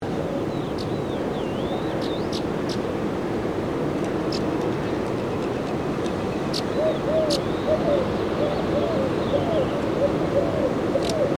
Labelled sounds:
Pale Crag Martin (Ptyonoprogne obsoleta)
- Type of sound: call
- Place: Salalah, Dhofar Governorate, Oman
- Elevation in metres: 0
- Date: 2018-11-19 16:00